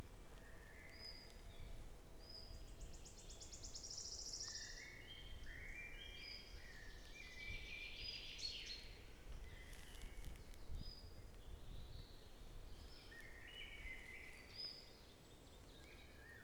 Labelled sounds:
Wood Warbler (Phylloscopus sibilatrix)
- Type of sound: song
- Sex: male
- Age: adult
- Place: Lozorno, Malacky District, Bratislava Region, Slovakia
- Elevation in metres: 480
- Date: 2022-04-30 16:00
- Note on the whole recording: beech forest in Little Carpathians, temperature cca. 20 degrees Celsius, high-passed